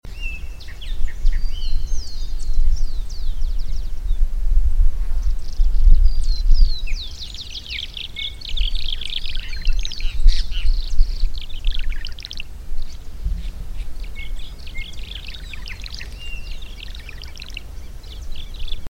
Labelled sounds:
White-rumped Swallow (Tachycineta leucorrhoa)
- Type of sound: song
- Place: Bom Jardim da Serra, Santa Catarina, Brazil
- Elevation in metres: 1400
- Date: 2009-11-23